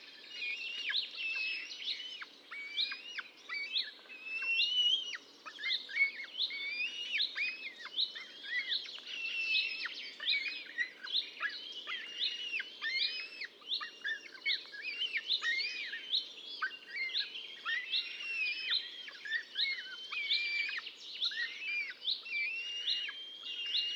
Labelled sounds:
White-tailed Eagle (Haliaeetus albicilla)
- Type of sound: begging call